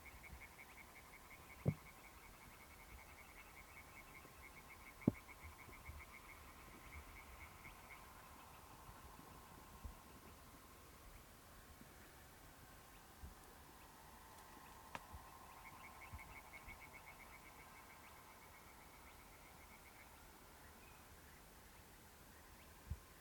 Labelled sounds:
Spotted Crake (Porzana porzana)
- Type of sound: song